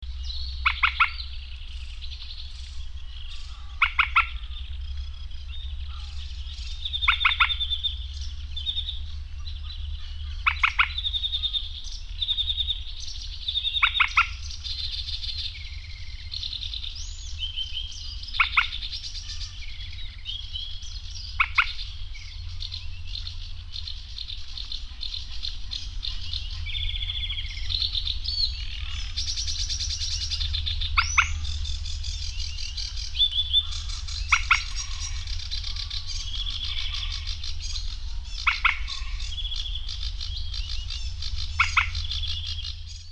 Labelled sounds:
Common Moorhen (Gallinula chloropus)
- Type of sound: call
- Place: Laasonpohja, Hollola, Finland
- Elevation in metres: 80
- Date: 1988-06-19